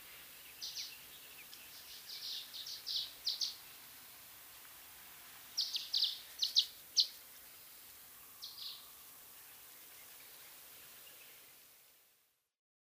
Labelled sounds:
Violet-green Swallow (Tachycineta thalassina)
- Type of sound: flight call